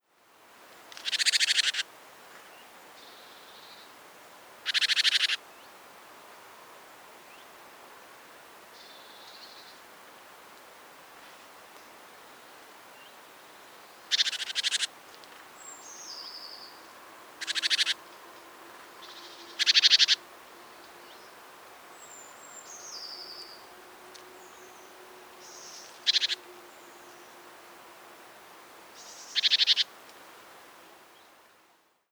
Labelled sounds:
Great Tit (Parus major)
- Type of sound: call
- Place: Haaslava, Kastre Rural Municipality, Tartu maakond, Estonia
- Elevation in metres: 30
- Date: 2021-08-02 06:30
- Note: Churrs. HPF NR